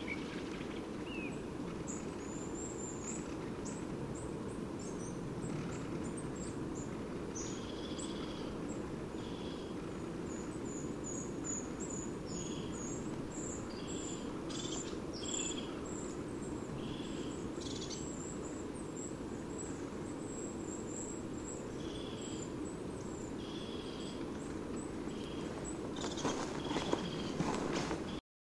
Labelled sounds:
Mistle Thrush (Turdus viscivorus)